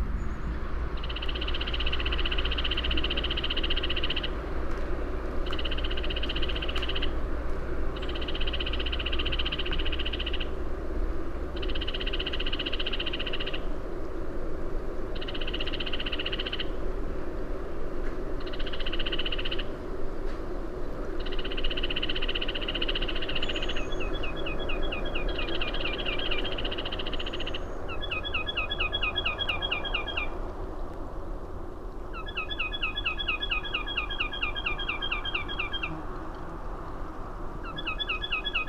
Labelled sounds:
Krüper's Nuthatch (Sitta krueperi)